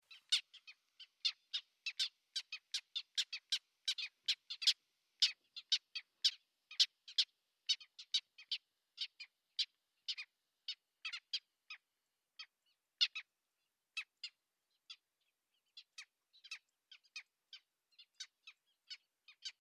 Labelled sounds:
Saunders's Gull (Chroicocephalus saundersi)
- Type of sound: alarm call, flight call
- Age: adult
- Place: Chong Ming Dong Tan NR, China
- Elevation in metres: 0
- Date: 2019-06-19 15:36
- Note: BY TASCAM & CICADA